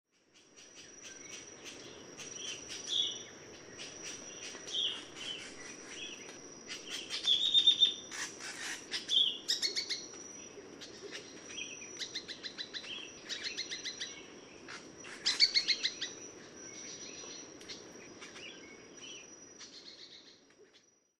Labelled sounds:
Fiji Shrikebill (Clytorhynchus vitiensis)
- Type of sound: call
- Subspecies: layardi
- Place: Vidawa Rainforest Hike, Vidawa, Taveuni, Fiji
- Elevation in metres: 600
- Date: 2012-06-18 08:54
- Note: again some high pitched notes of a bird obviously begging for food from another. Recording equipment: Telinga Pro 7 stereo dat mic, sound devices 702